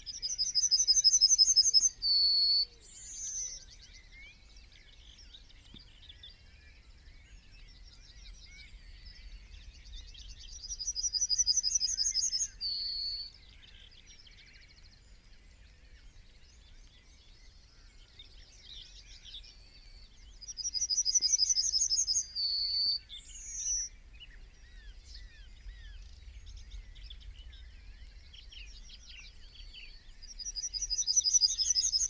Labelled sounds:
Yellowhammer (Emberiza citrinella)